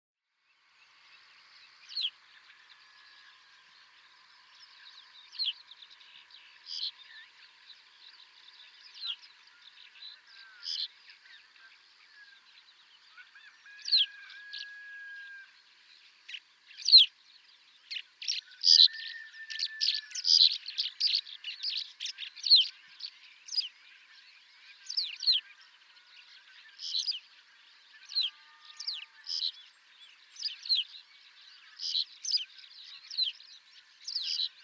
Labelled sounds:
Plain-backed Pipit (Anthus leucophrys)
- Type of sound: song
- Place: Liben plain, Ethiopia
- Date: 2015-12-13 6:30